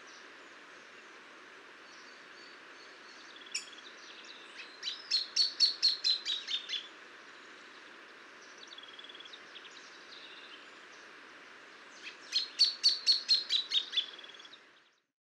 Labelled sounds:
Spot-breasted Thornbird (Phacellodomus maculipectus)
- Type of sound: song